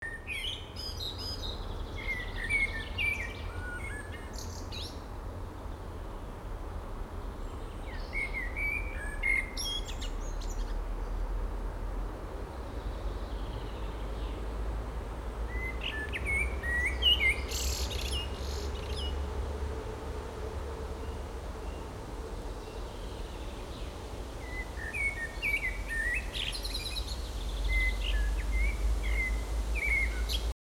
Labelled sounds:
Common Blackbird (Turdus merula)
- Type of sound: song
- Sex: male
- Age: adult
- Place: Promyshlennaya St (near Dubna), Gorod Dubna, Moskovskaya oblast', Russian Federation
- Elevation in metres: 120
- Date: 2022-06-16 15:30
- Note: Recording was made in a large city park and uploaded without any modification. The bird was clearly seen from about 20 m away, sitting on a branch of an alder tree, roughly 8-10 m off the ground